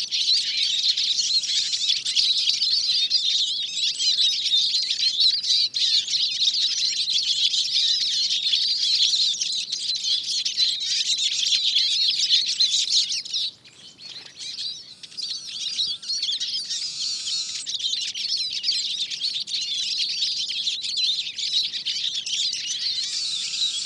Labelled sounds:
Eurasian Siskin (Spinus spinus)